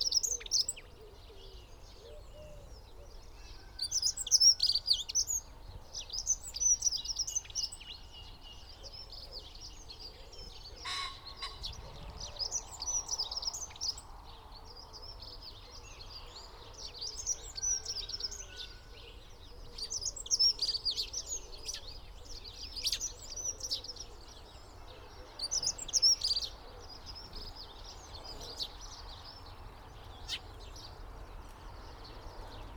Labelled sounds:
Dunnock (Prunella modularis)
- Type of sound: song